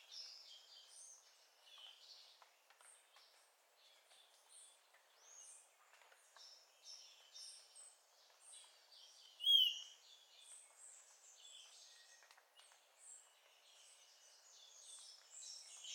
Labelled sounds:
Ochre-breasted Antpitta (Grallaricula flavirostris)
- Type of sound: song